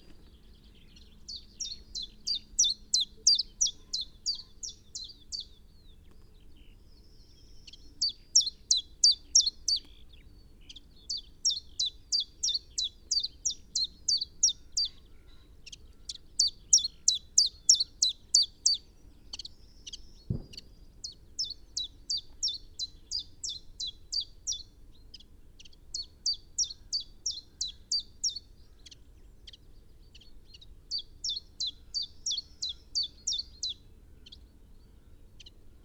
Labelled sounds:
Common Chiffchaff (Phylloscopus collybita)
- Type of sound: song
- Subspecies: collybita
- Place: Ryedale District (near Helperthorpe), North Yorkshire, England, United Kingdom
- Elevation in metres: 80
- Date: 2023-04-07 07:14